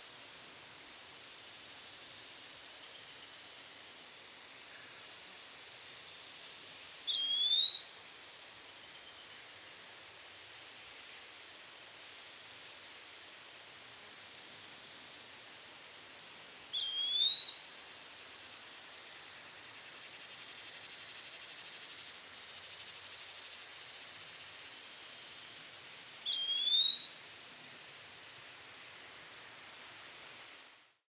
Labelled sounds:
Eastern Wood Pewee (Contopus virens)
- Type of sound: call